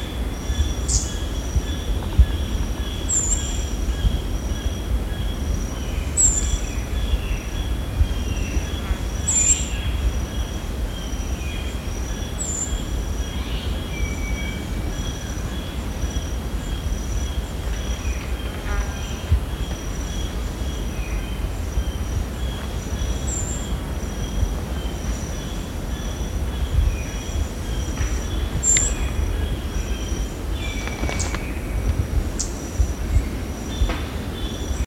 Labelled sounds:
Mottled Flowerpecker (Dicaeum tristrami)
- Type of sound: call